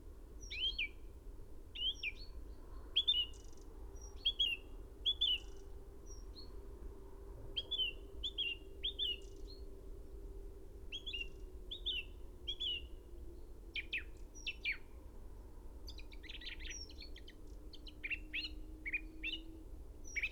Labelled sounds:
Song Thrush (Turdus philomelos)
- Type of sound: song